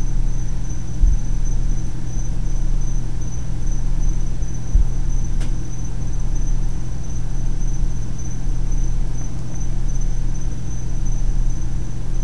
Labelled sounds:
Gundlach’s trig (Cyrtoxipha gundlachi)
- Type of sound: calling song